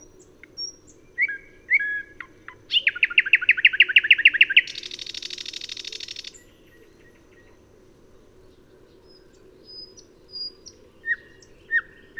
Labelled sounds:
Thrush Nightingale (Luscinia luscinia)
- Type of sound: song